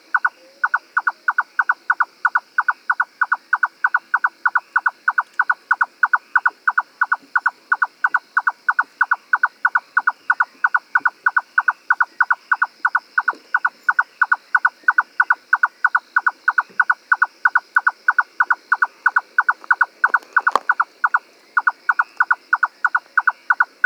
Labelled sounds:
Red-necked Nightjar (Caprimulgus ruficollis)
- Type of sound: song